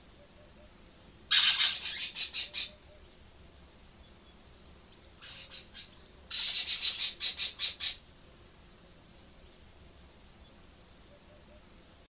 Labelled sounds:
Lesser Kestrel (Falco naumanni)